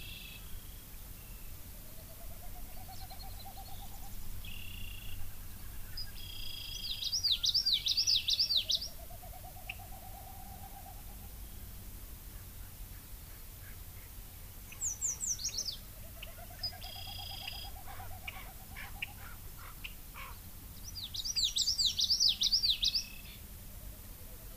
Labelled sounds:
Common Yellowthroat (Geothlypis trichas)
- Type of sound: song